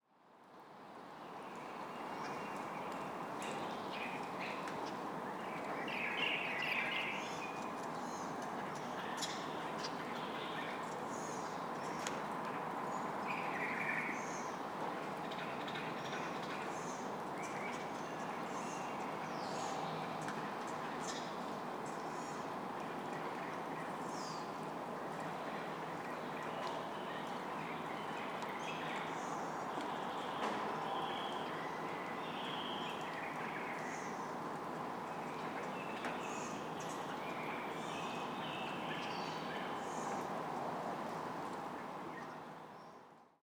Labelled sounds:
Light-vented Bulbul (Pycnonotus sinensis)
- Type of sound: call, song
- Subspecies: sinensis
- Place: Tianlin Community, Shanghai, China
- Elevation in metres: 10
- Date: 2024-02-21 10:12